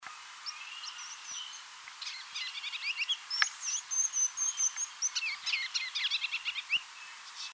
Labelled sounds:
Ruby-crowned Kinglet (Corthylio calendula)
- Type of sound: song
- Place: Draper Twin Lake Park, Oakland County, Michigan, United States
- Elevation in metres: 280
- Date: 2016-04-27 08:30